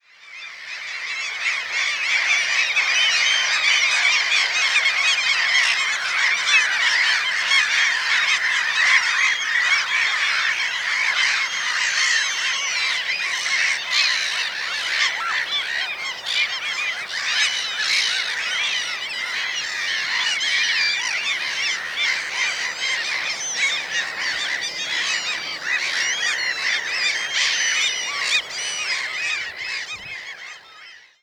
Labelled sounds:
Common Gull (Larus canus)
- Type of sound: call, flight call, song
- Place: Levanger, Levanger, Nord-Trøndelag, Norway
- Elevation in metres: 20
- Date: 2015-04-20 17:30